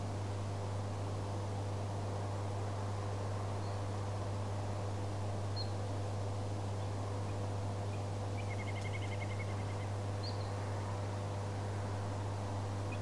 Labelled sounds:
Little Grebe (Tachybaptus ruficollis)
- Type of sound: nocturnal flight call
- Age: adult
- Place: Stratford-on-Avon District (near Earlswood), Warwickshire, England, United Kingdom
- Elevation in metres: 130
- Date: 2022-04-18 23:45
- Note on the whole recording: No modifications made to recording of this Little Grebe recorded from a suburban location adjacent to two canal feeder reservoirs. The bird is presumed to be engaged in a territorial flight over one of the adjacent reservoirs